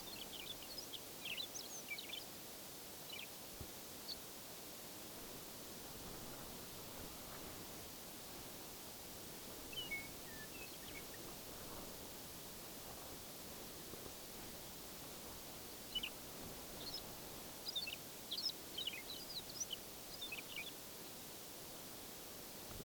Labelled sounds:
Thick-billed Longspur (Rhynchophanes mccownii)